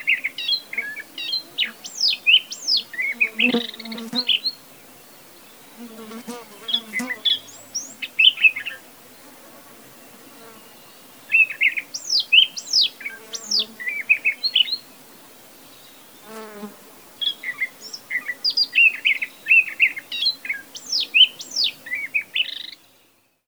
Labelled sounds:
White-throated Robin-Chat (Cossypha humeralis)
- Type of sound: song